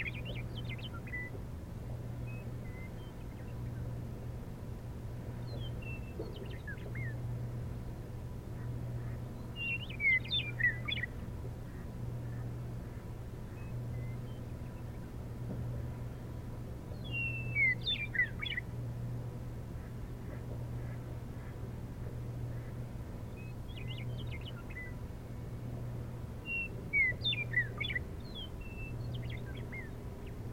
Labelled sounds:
Western Meadowlark (Sturnella neglecta)